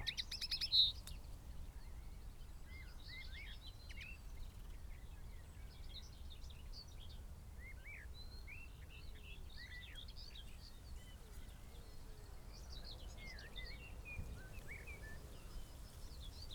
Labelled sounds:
Common Whitethroat (Curruca communis)
- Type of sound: song